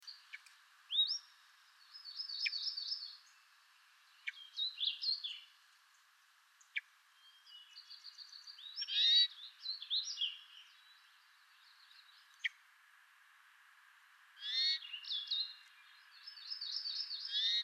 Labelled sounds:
Hermit Thrush (Catharus guttatus)
- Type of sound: alarm call, call
- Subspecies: auduboni
- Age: adult
- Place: Ash Creek Trail, Pinaleños, Graham Co., AZ, United States
- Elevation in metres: 2800
- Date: 2020-06-11 14:51
- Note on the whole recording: adult with food in its mouth near a recently-fledged, stub-tailed juvenile, so probably alarm calls, probably at me